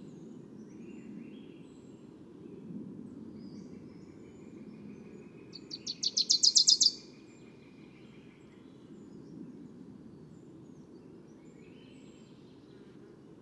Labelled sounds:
Wilson's Warbler (Cardellina pusilla)
- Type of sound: song